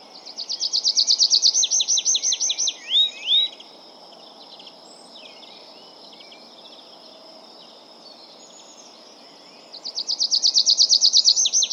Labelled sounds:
Tree Pipit (Anthus trivialis)
- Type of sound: song